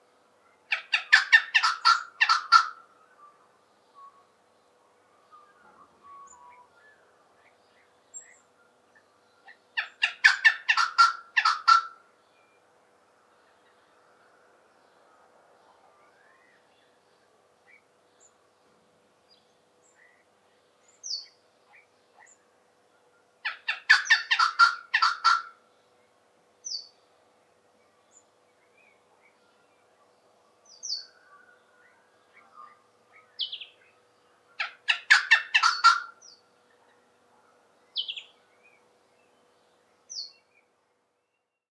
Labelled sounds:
Red Wattlebird (Anthochaera carunculata)
- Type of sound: dawn song